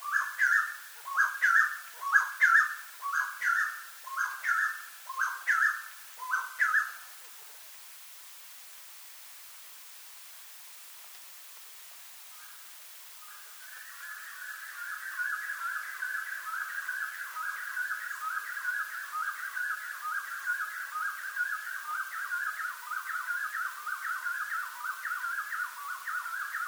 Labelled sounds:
Chestnut Wood Quail (Odontophorus hyperythrus)
- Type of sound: song